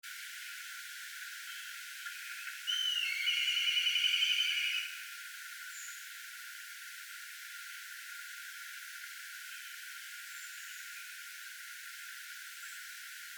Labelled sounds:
Black Kite (Milvus migrans)
- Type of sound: call
- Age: juvenile
- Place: Cheboksary, gorod Cheboksary, Chuvashia, Russian Federation
- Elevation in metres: 170
- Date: 2016-08-07 10:00